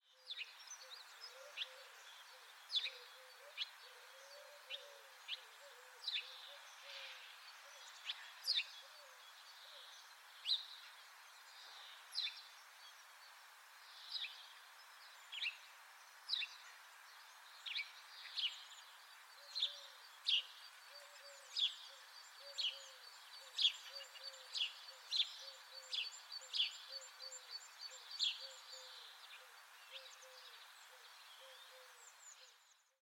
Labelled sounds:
House Sparrow (Passer domesticus)
- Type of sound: call
- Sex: male
- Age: adult
- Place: Brederolaan, Eindhoven, Noord-Brabant, Netherlands
- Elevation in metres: 20
- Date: 2023-02-10 09:20